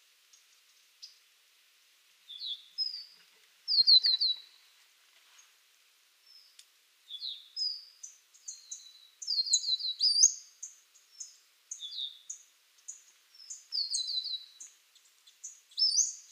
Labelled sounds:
West Mexican Euphonia (Euphonia godmani)
- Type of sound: call